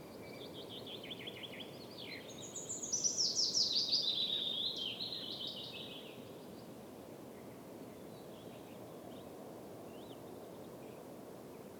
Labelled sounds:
Willow Warbler (Phylloscopus trochilus)
- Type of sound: song